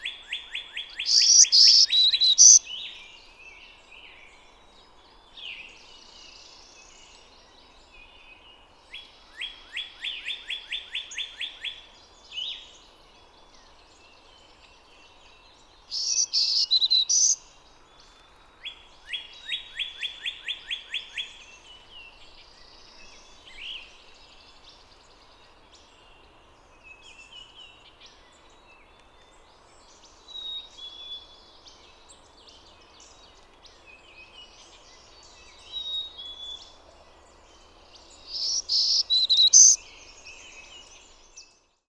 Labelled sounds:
Black-throated Green Warbler (Setophaga virens)